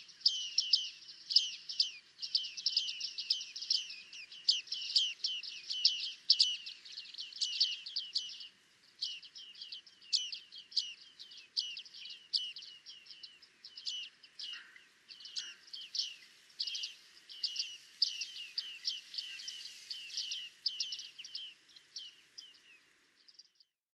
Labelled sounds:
Bearded Reedling (Panurus biarmicus)